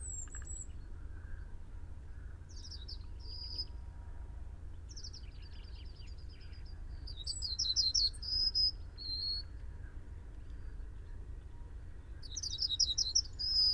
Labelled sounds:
Yellowhammer (Emberiza citrinella)
- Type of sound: song
- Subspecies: citrinella
- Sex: male
- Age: adult
- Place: Ryedale District, (near Helperthorpe), North Yorkshire, England, United Kingdom
- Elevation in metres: 80
- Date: 0202-02-14 07:46
- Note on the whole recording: Yellowhammer song ... parabolic ... not filtered ... background noise